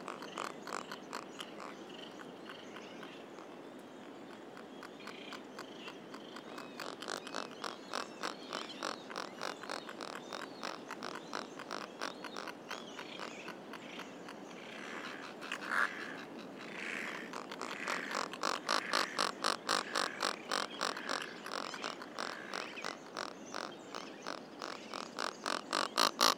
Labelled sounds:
Brown Noddy (Anous stolidus)
- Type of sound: call